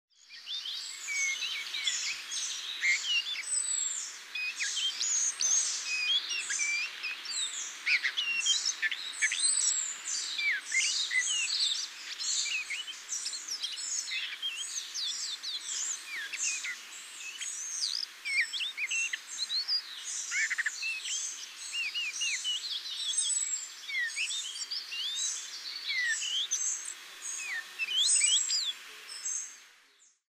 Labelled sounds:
Cape Robin-Chat (Cossypha caffra)
- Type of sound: song
- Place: Grootvaderbosch Nature reserve, Western Cape, South Africa
- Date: 2017-09-28 11:00
- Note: Very faint subsong